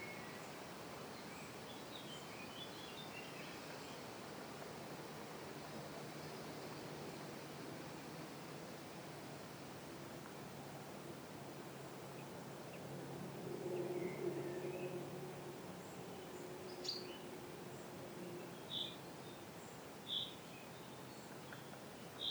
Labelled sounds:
Common Chaffinch (Fringilla coelebs)